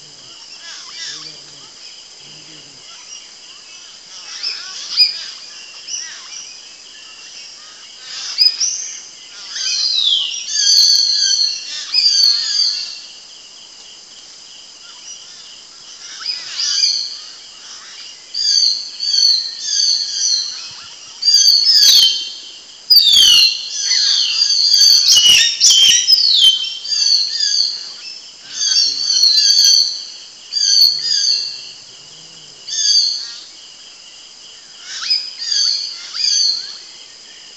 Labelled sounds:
Southern Hill Myna (Gracula indica)
- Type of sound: call